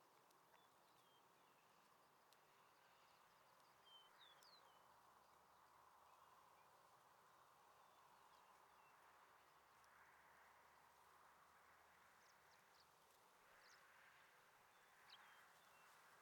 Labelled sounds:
Western Meadowlark (Sturnella neglecta)
- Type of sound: song